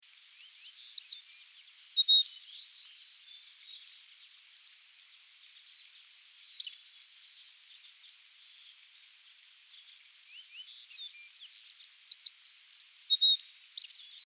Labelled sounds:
American Tree Sparrow (Spizelloides arborea)
- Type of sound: song
- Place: Upper Savage River, AK, United States
- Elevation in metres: 1000
- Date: 2011-06-30 06:16
- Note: Subalpine habitat with dense, 1 - 1.5 meter tall Salix and mossy/herbaceous floor. Less than 15 meters from the Savage River